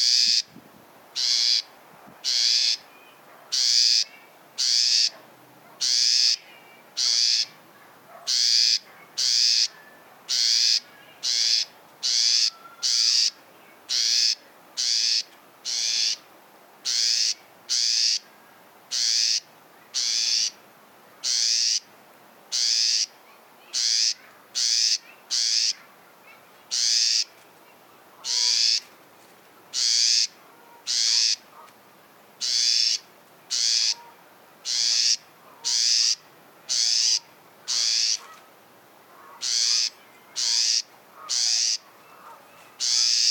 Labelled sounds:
Bewick's Wren (Thryomanes bewickii)
- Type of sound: call